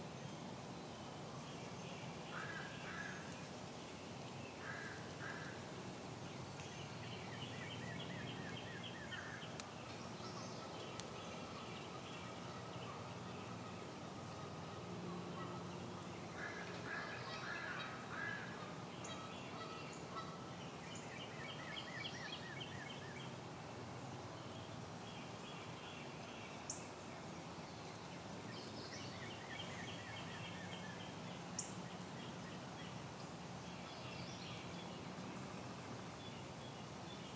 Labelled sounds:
Magnolia Warbler (Setophaga magnolia)
- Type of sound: song
- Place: Southaven, DeSoto County, Mississippi, United States
- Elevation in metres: 120
- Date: 2015-05-03 07:30
- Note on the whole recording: Heard singing in wooded lot. Was very distant